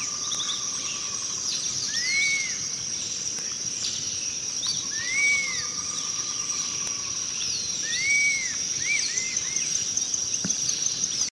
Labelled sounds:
Ochraceous Attila (Attila torridus)
- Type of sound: song